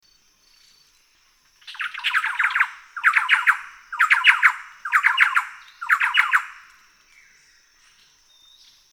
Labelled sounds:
Thrush-like Wren (Campylorhynchus turdinus)
- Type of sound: song
- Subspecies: hypostictus
- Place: Explorer's Inn, Tambopata, Peru
- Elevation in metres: 150
- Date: 2011-04-10 05:50